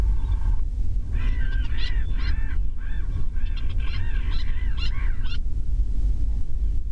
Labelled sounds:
Little Tern (Sternula albifrons)
- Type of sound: flight call
- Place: Mas d'Agon, Camargue, France
- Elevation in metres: 0
- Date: 2023-07-25 08:00